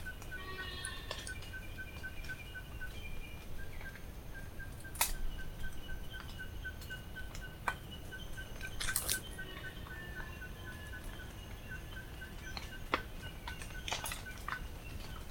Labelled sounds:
Yellow-casqued Hornbill (Ceratogymna elata)
- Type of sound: call
- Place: Tiwai Island Wildlife Sanctuary, Sierra Leone
- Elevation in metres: 130
- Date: 2022-12-05 08:00